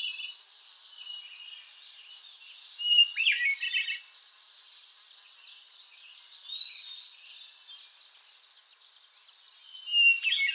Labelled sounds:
Hermit Thrush (Catharus guttatus)
- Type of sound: dawn song